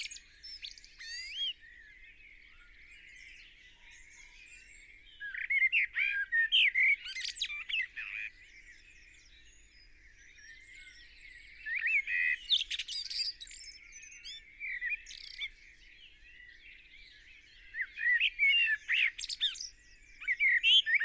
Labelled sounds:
Common Blackbird (Turdus merula)
- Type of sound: song